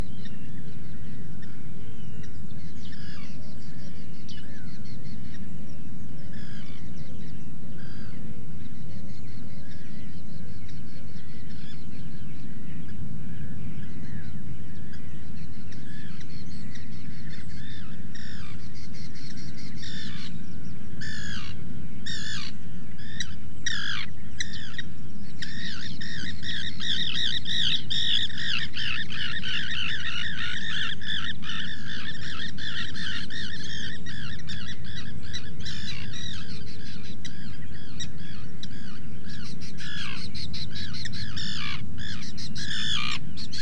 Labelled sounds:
Common Tern (Sterna hirundo)
- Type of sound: flight call
- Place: Carne, Wexford, County Wexford, Ireland
- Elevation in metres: 0
- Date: 2022-07-28 07:30